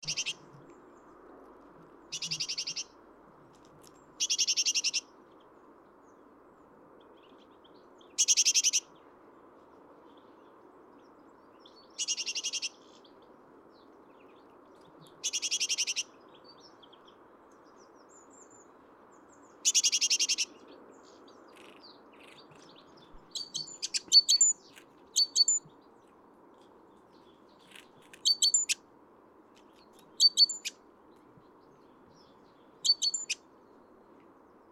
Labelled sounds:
Great Tit (Parus major)
- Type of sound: song
- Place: Ekolsund, Enköpings kommun, Sweden
- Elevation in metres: 10
- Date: 2023-02-11 14:00